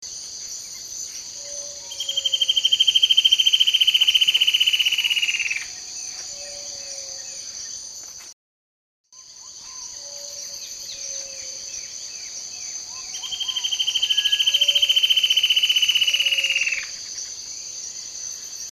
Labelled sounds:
White-browed Antbird (Myrmoborus leucophrys)
- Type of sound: song
- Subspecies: angustirostris
- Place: crique Limonade amont, Saül, French Guiana
- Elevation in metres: 210
- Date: 2008-03-20 07:30
- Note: interval reduced